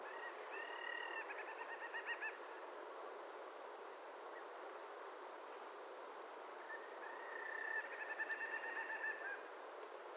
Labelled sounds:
Little Auk (Alle alle)
- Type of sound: flight call, song
- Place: Hotellneset, Longyearbyen, Svalbard, Norway
- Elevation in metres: 400
- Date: 2017-05-29 04:00
- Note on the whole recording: Birds high up in breeding colony near airport. Telinga parabolic stereo and Zoom H5